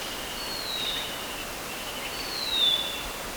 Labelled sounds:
Spot-throat (Modulatrix stictigula)
- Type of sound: call
- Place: Suni camp surroundings, daily trips, Chita Forest, southern Udzungwa Scarp, Tanzania
- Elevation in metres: 1656
- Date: 2019-07-13 10:54